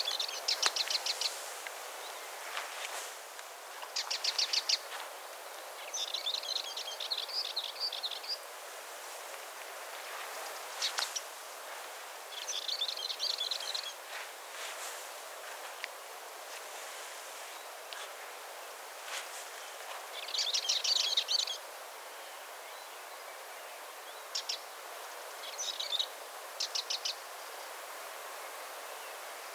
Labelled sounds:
Balearic Warbler (Curruca balearica)
- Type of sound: song